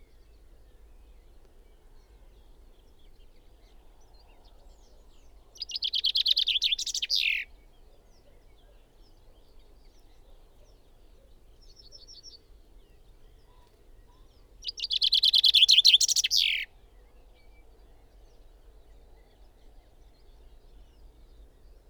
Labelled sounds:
Common Chaffinch (Fringilla coelebs)
- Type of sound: song